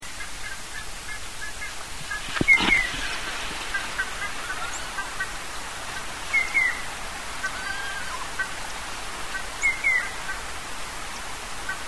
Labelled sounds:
Andean Ibis (Theristicus branickii)
- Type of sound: flight call
- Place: Aguirre - Incachaca; second camp, Cochabamba, Bolivia
- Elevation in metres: 3200
- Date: 1994-11-23 7:00
- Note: Three birds